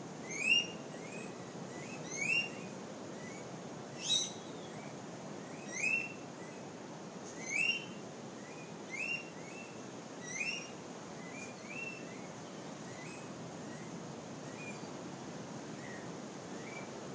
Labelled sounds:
Samoan Starling (Aplonis atrifusca)
- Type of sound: call